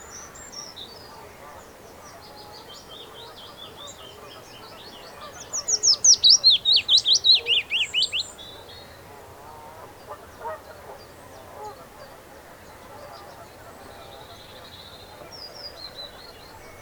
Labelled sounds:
Willow Warbler (Phylloscopus trochilus)
- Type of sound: song